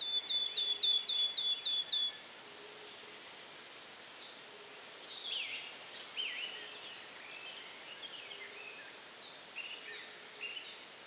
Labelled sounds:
Wood Warbler (Phylloscopus sibilatrix)
- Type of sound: song